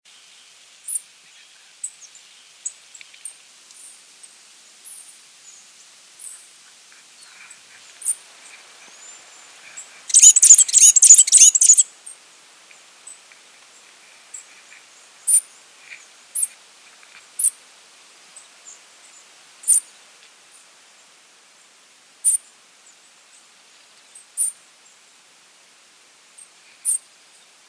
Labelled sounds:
Scarlet-bellied Mountain Tanager (Anisognathus igniventris)
- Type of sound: call, song
- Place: Corani, Chapare, Cochabamba, Bolivia
- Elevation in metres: 3300
- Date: 2021-02-23 17:54
- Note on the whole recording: DCB 829-9